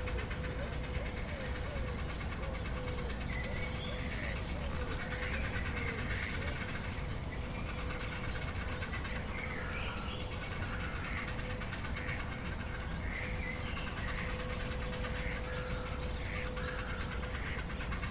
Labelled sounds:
Grey Heron (Ardea cinerea)